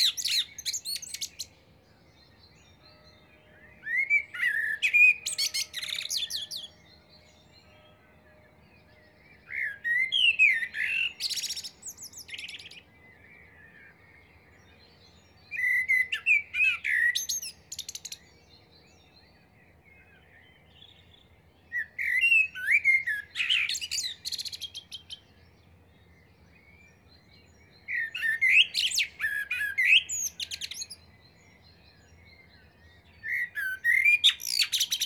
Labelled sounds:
Common Blackbird (Turdus merula)
- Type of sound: song